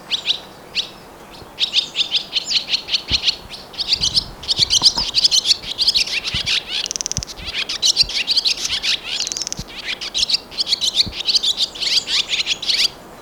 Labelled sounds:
Barn Swallow (Hirundo rustica)
- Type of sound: song
- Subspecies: tytleri
- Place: Rechka Mishiha village at Baikal Ringing Station, Tankhoy, Irkutsk, Russian Federation
- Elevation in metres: 461
- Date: 2018-05-27 13:08